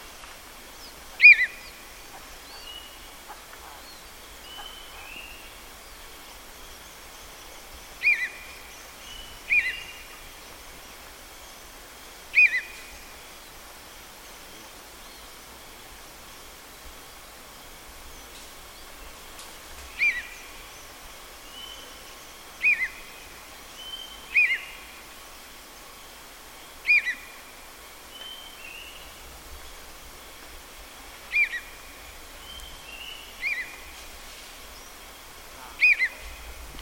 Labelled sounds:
Sulawesi Serpent Eagle (Spilornis rufipectus)
- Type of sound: flight call
- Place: Tambun, West Dumoga, North Sulawesi, Indonesia
- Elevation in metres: 160
- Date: 2014-09-15 10:00